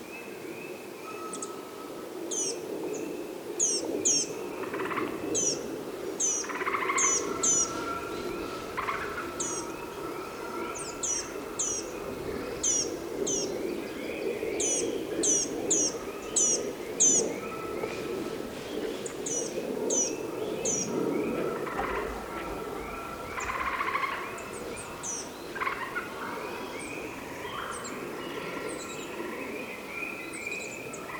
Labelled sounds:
Blue-grey Gnatcatcher (Polioptila caerulea)
- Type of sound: call